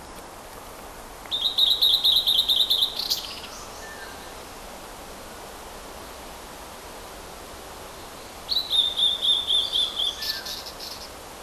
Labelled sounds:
Blue-and-white Flycatcher (Cyanoptila cyanomelana)
- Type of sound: song